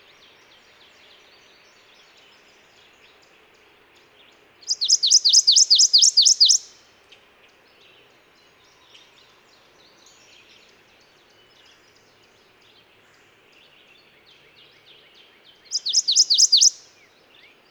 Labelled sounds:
Prothonotary Warbler (Protonotaria citrea)
- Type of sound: song